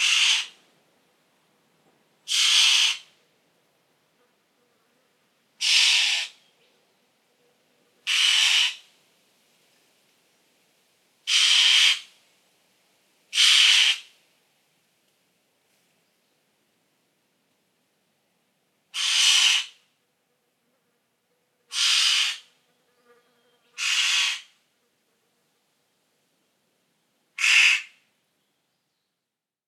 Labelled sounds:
Satin Bowerbird (Ptilonorhynchus violaceus)
- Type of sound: call